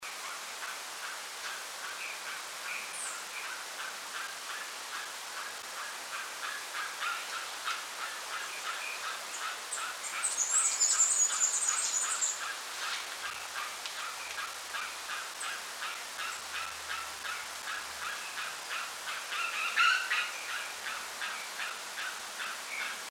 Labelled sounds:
Andean Guan (Penelope montagnii)
- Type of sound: Call
- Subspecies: montagnii
- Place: Colombia Finca La Selva (Quebrada San Jose), sobre Toche, Cajamarca, Tolima, Colombia
- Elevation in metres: 2600
- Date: 1998-07-16 09:50